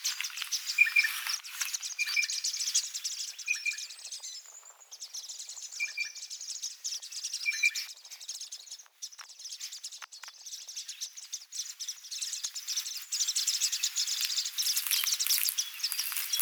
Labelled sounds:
Varied Sittella (Daphoenositta chrysoptera)
- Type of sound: call
- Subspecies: pileata
- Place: Dryandra Woodland, WA, Australia
- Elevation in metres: 360
- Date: 2018-12-02 09:00
- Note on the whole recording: Natural calls from a male and female foraging in eucalyptus tree, about 2 meters above ground, with a third individual flying in several times and also calling